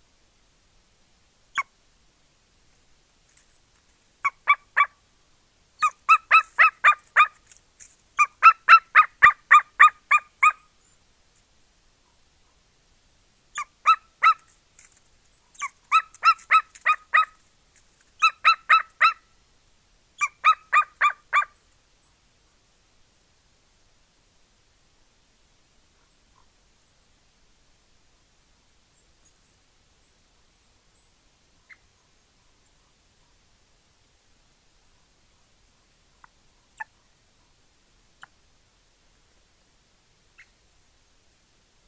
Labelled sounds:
Golden Eagle (Aquila chrysaetos)
- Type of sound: call